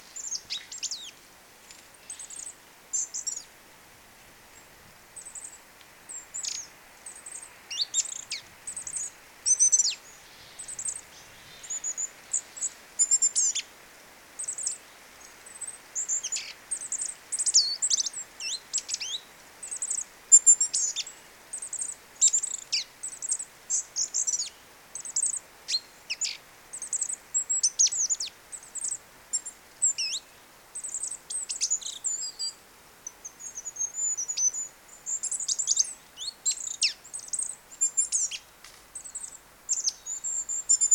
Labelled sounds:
Goldcrest (Regulus regulus)
- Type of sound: imitation, song, mimicry/imitation
- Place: Ockelbo, Gästrikland, Sweden
- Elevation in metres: 280
- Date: 2020-03-21 10:25